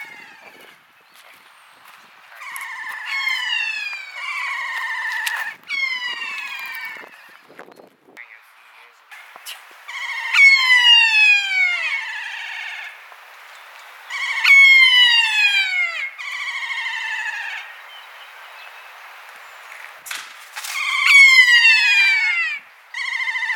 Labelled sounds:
Kea (Nestor notabilis)
- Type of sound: call